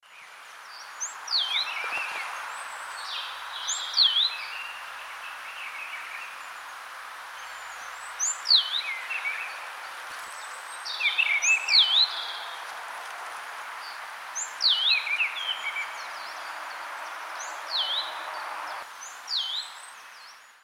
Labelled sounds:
Great Tit (Parus major)
- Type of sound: call
- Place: Fenken Ravensburg, Baden-Wurttemberg, Germany
- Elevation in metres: 600
- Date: 2015-03-24 11:30
- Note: interesting calls